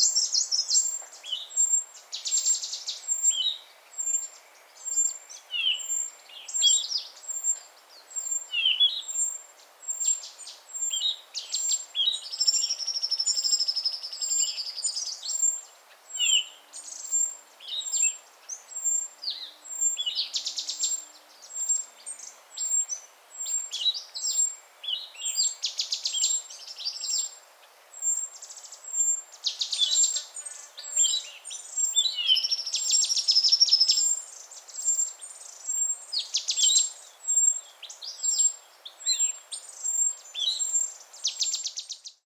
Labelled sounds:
Blue-winged Minla (Actinodura cyanouroptera)
- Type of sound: call